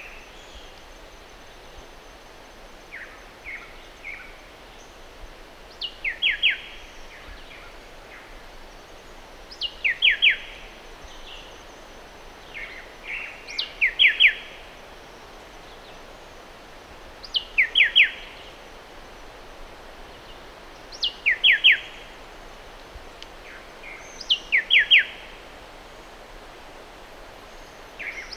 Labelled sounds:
Long-billed Wren (Cantorchilus longirostris)